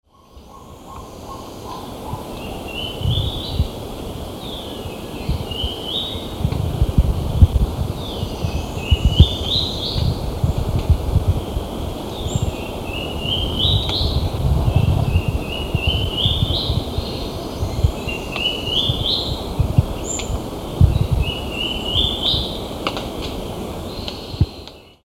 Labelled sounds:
Grey-throated Leaftosser (Sclerurus albigularis)
- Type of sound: song
- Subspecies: zamorae
- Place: Morona-Santiago: w-slope Cord. de Cutucú, Ecuador
- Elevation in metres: 1490
- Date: 2002-08-19 07:40